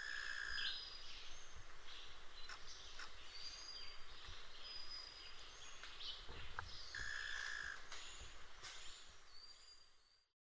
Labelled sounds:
Northern Bentbill (Oncostoma cinereigulare)
- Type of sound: call